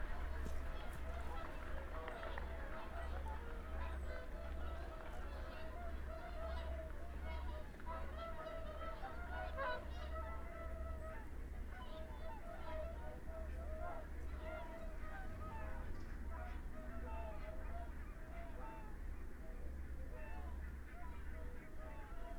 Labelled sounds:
Whooper Swan (Cygnus cygnus)
- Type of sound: call, flight call
- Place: Caerlaverock WWT, Dumfriesshire, Scotland, United Kingdom
- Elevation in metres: 10
- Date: 2022-01-31 07:50